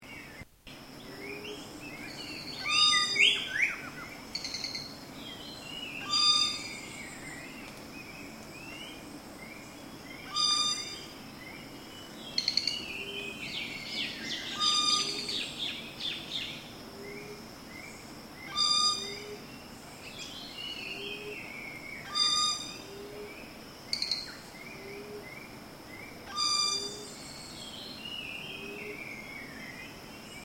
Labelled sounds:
Blue-crowned Racket-tail (Prioniturus discurus)
- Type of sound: call
- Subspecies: whiteheadi
- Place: Negros; Mt. Canlaon, Philippines
- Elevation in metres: 850
- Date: 2010-04-30
- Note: Previously published on AVoCet as AV10728. Certainty: 100%. ID determined by: not specifically indicated; recordist normally sees birds recorded and indicates if any question. GPS: estimate from Google Earth